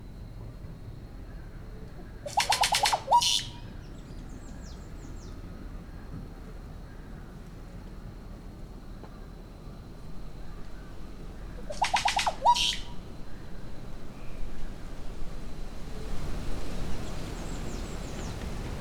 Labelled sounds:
Dusky-green Oropendola (Psarocolius atrovirens)
- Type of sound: song
- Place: Coroico, La Paz, BO, Bolivia
- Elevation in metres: 1800
- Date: 2005-11-24 13:47
- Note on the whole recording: track T466. Habitat: Garden. Weather: Clear, cool. Perch height: 7m. Distance to observer: 5m. Id-ed by: Voice+sight. Sex of main vocalizer: M. Number vocalizing: 1